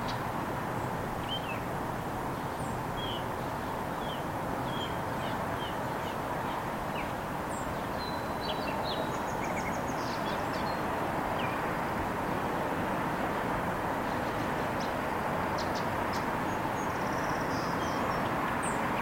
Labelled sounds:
Northern Mockingbird (Mimus polyglottos)
- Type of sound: song